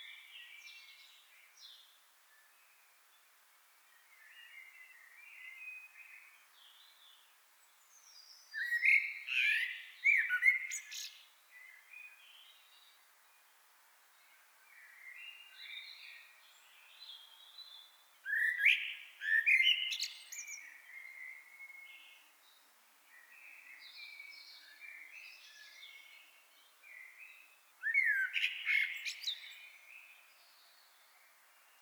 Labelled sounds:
Common Blackbird (Turdus merula)
- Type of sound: dawn song